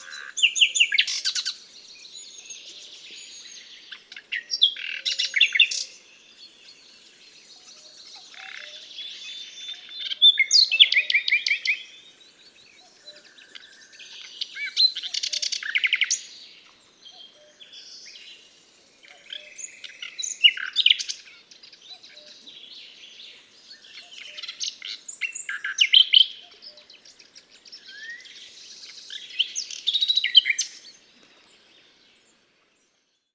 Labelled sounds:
Common Nightingale (Luscinia megarhynchos)
- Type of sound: song